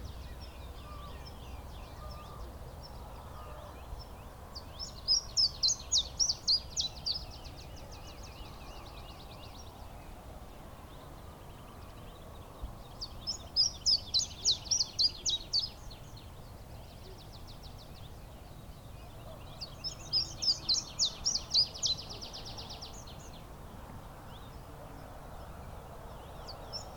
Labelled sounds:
Mountain Chiffchaff (Phylloscopus sindianus)
- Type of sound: song